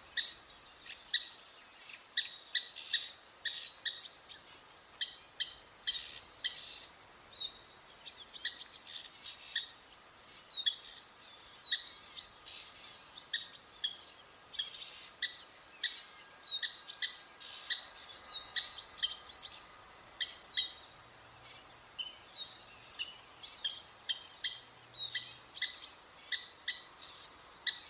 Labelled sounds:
Water Rail (Rallus aquaticus)
- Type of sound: alarm call